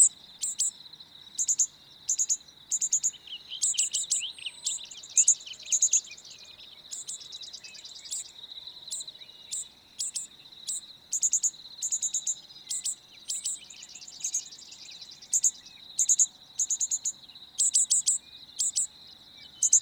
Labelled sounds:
Worthen's Sparrow (Spizella wortheni)
- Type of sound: dawn song